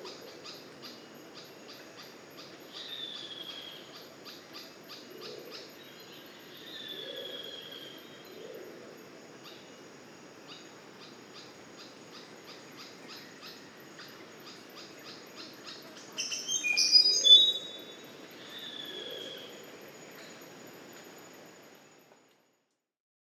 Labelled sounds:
Black Thicket Fantail (Rhipidura maculipectus)